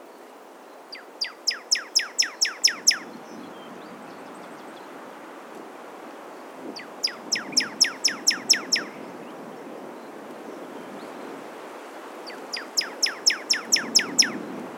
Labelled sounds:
Pyrrhuloxia (Cardinalis sinuatus)
- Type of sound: song